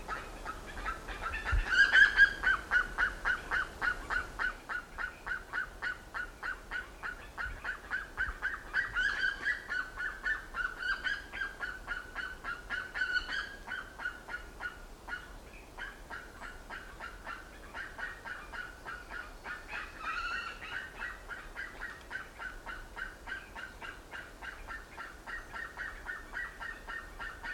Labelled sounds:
Andean Guan (Penelope montagnii)